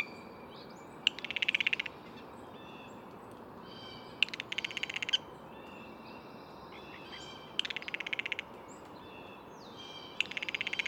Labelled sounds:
Blue Jay (Cyanocitta cristata)
- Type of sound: call